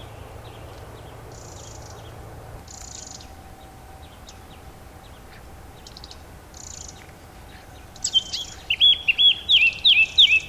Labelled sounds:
Eurasian Blackcap (Sylvia atricapilla)
- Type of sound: song